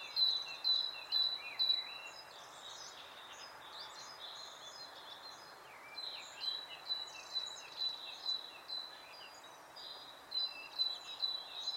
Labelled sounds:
Great Tit (Parus major)